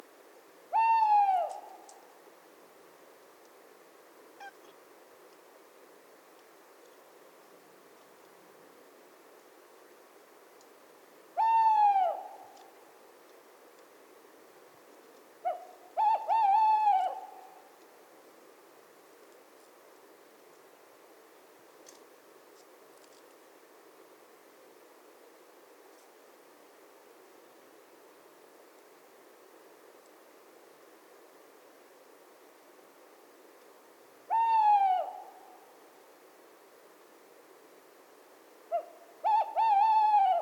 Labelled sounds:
Tawny Owl (Strix aluco)
- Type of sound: song
- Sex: male
- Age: adult
- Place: Galez, Hautes-Pyrénées, Occitanie, Barran, France
- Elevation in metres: 460
- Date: 2023-01-02 23:08